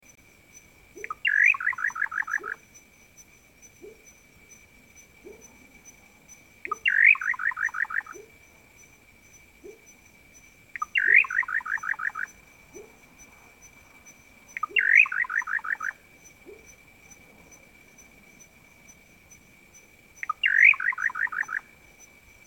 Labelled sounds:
Little Nightjar (Setopagis parvula)
- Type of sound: song
- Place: Pão de Açúcar, Alagoas, Brazil
- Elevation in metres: 90
- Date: 2013-03-05 19:30